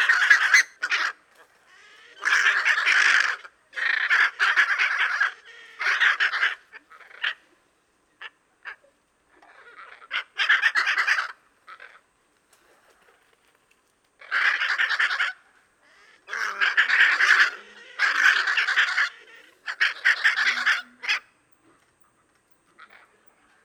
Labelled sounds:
Hyacinth Macaw (Anodorhynchus hyacinthinus)
- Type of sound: call